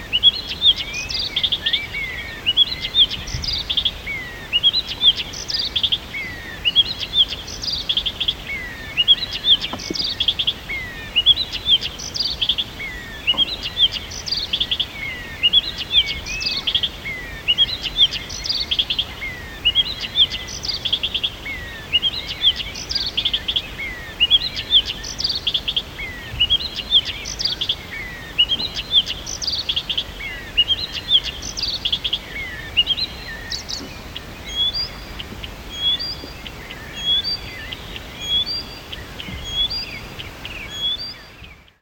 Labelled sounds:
Blyth's Reed Warbler (Acrocephalus dumetorum)
- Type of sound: song